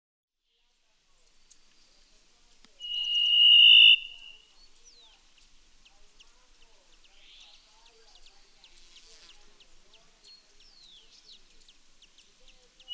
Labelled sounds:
Ocellated Quail (Cyrtonyx ocellatus)
- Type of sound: call
- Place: Chiabal, Huehuetenango, Guatemala
- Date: 2024-02-16 16:00